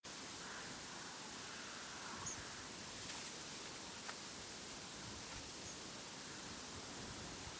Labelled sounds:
Tree Pipit (Anthus trivialis)
- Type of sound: flight call
- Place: FRAMERIES Place (near Frameries), Hainaut, Wallonie, Belgium
- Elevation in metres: 100
- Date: 2016-09-13 10:00